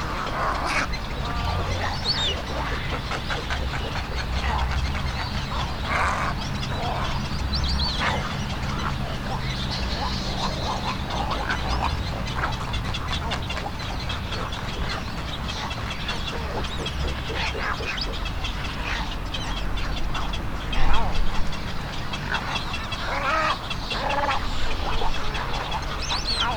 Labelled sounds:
Dimorphic Egret (Egretta dimorpha)
- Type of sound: call